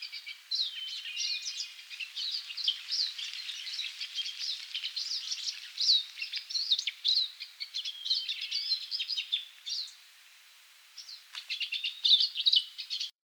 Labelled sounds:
Pine Siskin (Spinus pinus)